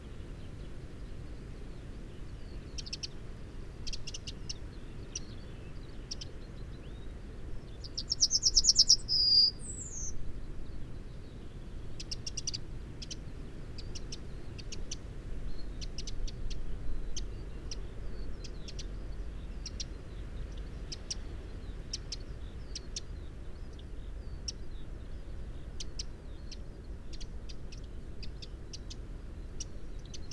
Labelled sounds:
Yellowhammer (Emberiza citrinella)
- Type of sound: song
- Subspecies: citrinella
- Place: Ryedale District (near Helperthorpe), North Yorkshire, England, United Kingdom
- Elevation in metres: 90
- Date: 2021-02-24 07:58